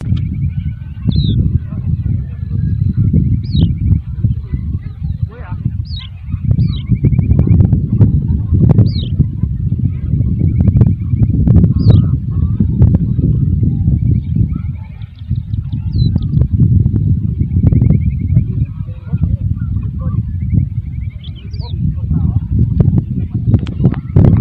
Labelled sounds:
Red-capped Lark (Calandrella cinerea)
- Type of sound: call
- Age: adult
- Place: Bandas area, Naivasha, Kenya
- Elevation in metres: 1900
- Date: 2021-08-12 10:00
- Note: near the lake shore,a little bit windy